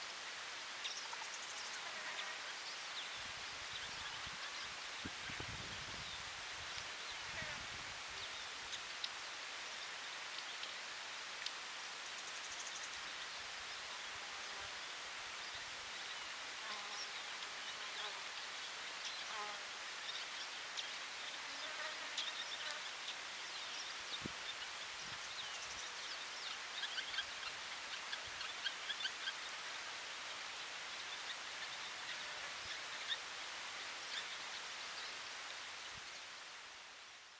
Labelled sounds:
Quailfinch (Ortygospiza atricollis)